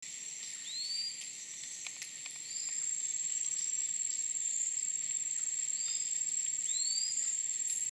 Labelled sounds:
White-browed Purpletuft (Iodopleura isabellae)
- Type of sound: song
- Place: Paragominas, Paragominas, Pará, Brazil
- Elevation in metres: 80
- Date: 2019-01-22 08:30